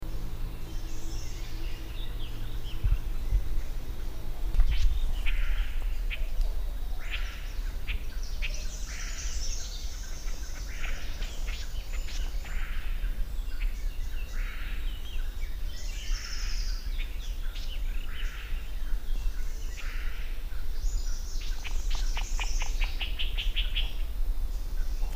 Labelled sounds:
Banded Wattle-eye (Platysteira laticincta)
- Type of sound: call
- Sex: female, male
- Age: juvenile
- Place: Kilum Ijim Protected Area, Lake Oku, Cameroon
- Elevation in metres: 2289
- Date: 2012-11-25 07:30
- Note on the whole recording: One young bird is feeding by 2 adults, recording made from 5-10 m, Forest